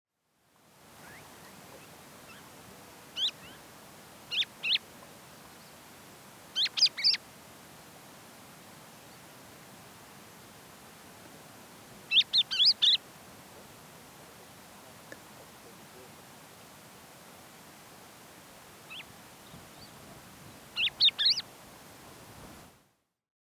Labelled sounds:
Thekla's Lark (Galerida theklae)
- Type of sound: call
- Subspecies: theresea
- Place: 115 km north of Dahkla, Western Sahara, Morocco
- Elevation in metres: 50
- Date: 2014-03-06 10:30